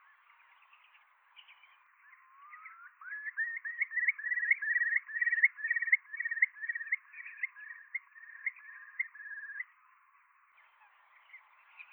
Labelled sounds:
Eurasian Curlew (Numenius arquata)
- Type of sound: call, flight call
- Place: Arrondissement Diksmuide (near Diksmuide), West Flanders, Flanders, Belgium
- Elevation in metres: 0
- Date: 2024-03-04 14:30